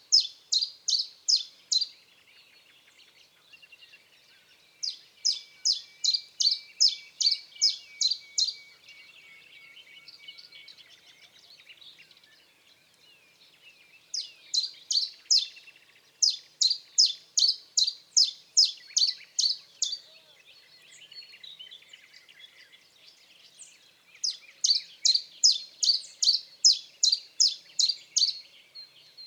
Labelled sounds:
Common Chiffchaff (Phylloscopus collybita)
- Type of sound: song